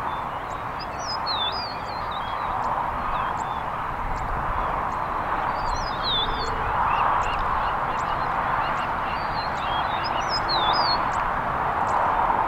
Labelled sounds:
Rufous-naped Lark (Mirafra africana)